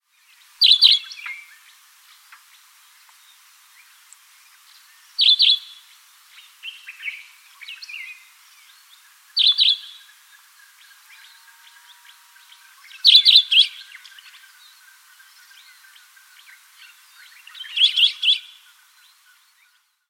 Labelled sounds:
Yellow-throated Bush Sparrow (Gymnoris superciliaris)
- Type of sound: song
- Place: Shaw Park, Bathurst District, Eastern Cape, South Africa
- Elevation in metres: 70
- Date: 2017-01-14 06:33
- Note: Bird calling from a clearing near a stand of pine and black wattle trees